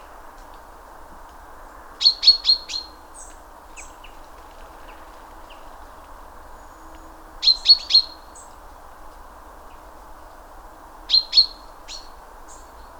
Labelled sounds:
Common Chaffinch (Fringilla coelebs)
- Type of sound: call
- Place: Notre-Dame-des-Landes, Loire-Atlantique, Pays de la Loire, France
- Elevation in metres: 60
- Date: 2016-11-03 09:00